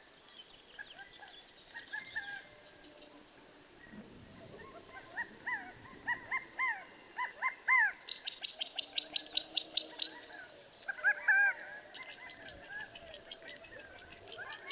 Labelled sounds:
California Quail (Callipepla californica)